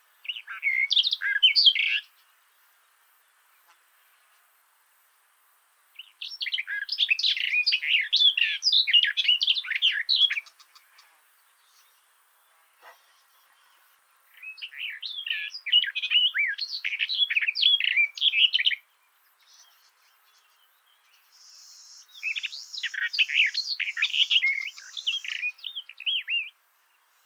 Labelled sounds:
Barred Warbler (Curruca nisoria)
- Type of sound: song